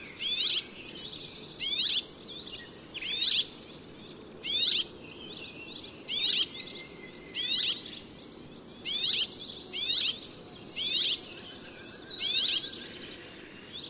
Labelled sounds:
Rock Sparrow (Petronia petronia)
- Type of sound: song